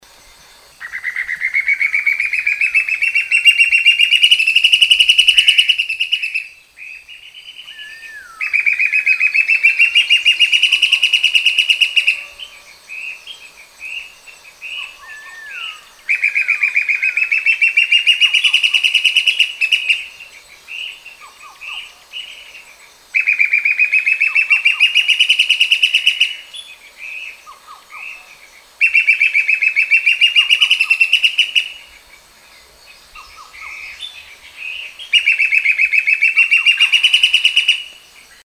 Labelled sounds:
White-breasted Mesite (Mesitornis variegatus)
- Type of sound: song
- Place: Ankarafantsika National Park, Mahajanga Province, Madagascar
- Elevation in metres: 110
- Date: 2013-12-03 09:30